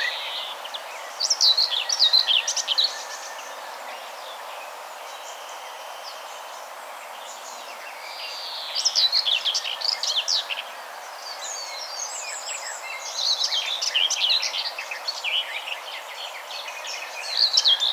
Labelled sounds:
Common Whitethroat (Curruca communis)
- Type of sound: song